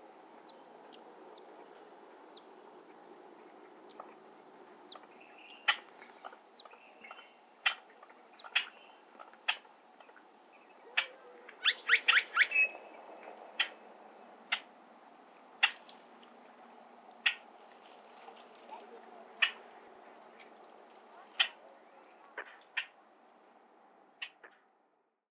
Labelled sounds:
Great-tailed Grackle (Quiscalus mexicanus)
- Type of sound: call